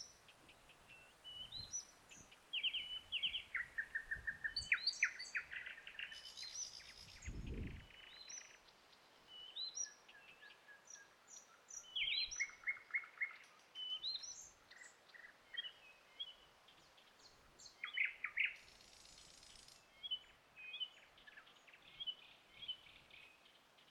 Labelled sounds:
Blyth's Reed Warbler (Acrocephalus dumetorum)
- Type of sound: song